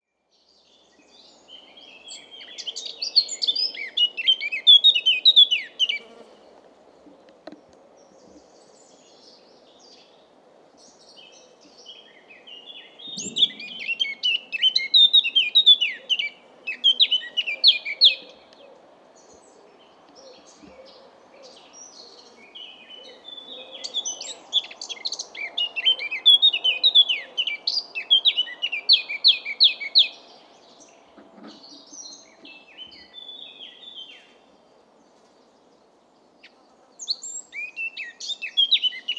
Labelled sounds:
Eurasian Blackcap (Sylvia atricapilla)
- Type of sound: song
- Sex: male
- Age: adult
- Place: Enseada de Espiñeiro, Arousa, Pontevedra, Galicia, Spain
- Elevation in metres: 0
- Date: 2023-07-25 11:00
- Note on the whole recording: Probably the same than XC858848